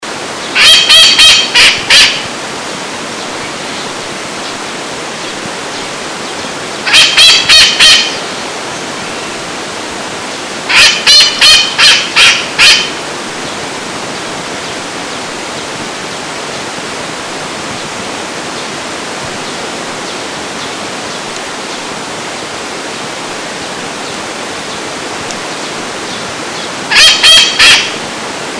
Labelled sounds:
Mitred Parakeet (Psittacara mitratus)
- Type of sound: call
- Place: Cinco Estrellas, Sierras Santa Barbara, Santa Barbara, Jujuy Province, Argentina
- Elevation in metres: 1900
- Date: 2012-12-22 11:30